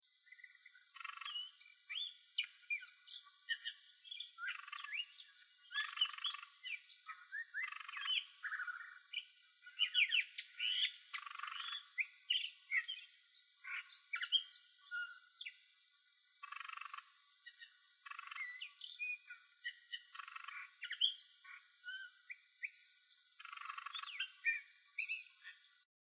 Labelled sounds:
Long-billed Thrasher (Toxostoma longirostre)
- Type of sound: song
- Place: Santa Catarina, Santa Catarina, Nuevo León, Mexico
- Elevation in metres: 900
- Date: 2018-02-11 10:00